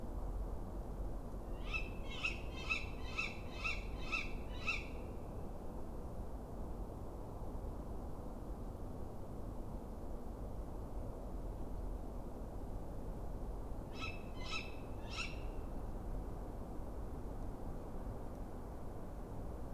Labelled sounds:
Tawny Owl (Strix aluco)
- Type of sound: call
- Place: Great Britain (near Huddersfield), West Yorkshire, England, United Kingdom
- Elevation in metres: 150
- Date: 2022-03-23 23:23